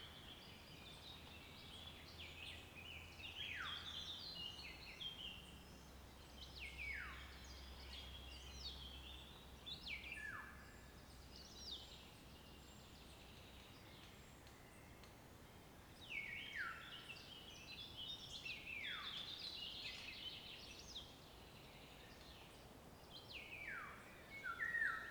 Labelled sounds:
Eurasian Golden Oriole (Oriolus oriolus)